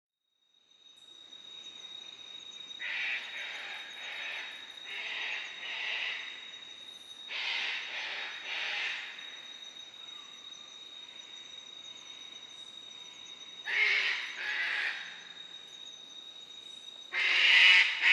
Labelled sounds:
Sulphur-crested Cockatoo (Cacatua galerita)
- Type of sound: call
- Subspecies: galerita
- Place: Twin Bridges (near Rossville), Cook Shire, Queensland, Australia
- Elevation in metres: 200
- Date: 2018-09-05 18:30